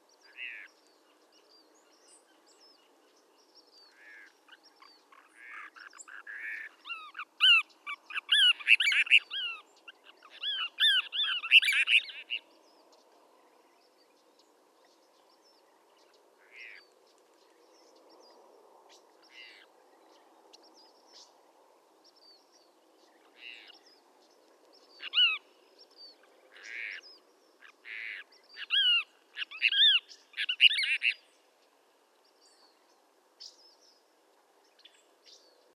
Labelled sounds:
Cassin's Kingbird (Tyrannus vociferans)